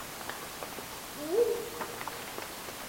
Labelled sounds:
African Wood Owl (Strix woodfordii)
- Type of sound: call
- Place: Dibililo camp, Mafwemiro forest, Mpwapwa, Dodoma Region, Tanzania
- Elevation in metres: 1972
- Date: 2019-06-25 00:00